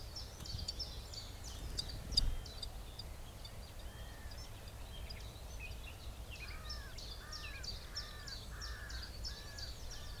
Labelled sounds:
Common Chiffchaff (Phylloscopus collybita)
- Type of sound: call
- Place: Ryedale District (near Helperthorpe), North Yorkshire, England, United Kingdom
- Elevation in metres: 80
- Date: 2016-06-06 05:04
- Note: Chiffchaff calls ... not filtered ... lavalier mics on garden canes T bar ... bird approaching nest ... background noise ... time edited